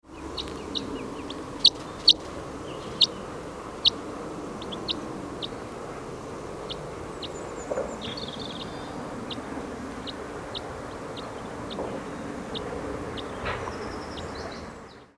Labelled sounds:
Red Crossbill (Loxia curvirostra)
- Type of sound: flight call
- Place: Carlecotes Ponds, South Yorkshire, England, United Kingdom
- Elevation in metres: 340
- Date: 2022-04-08 10:28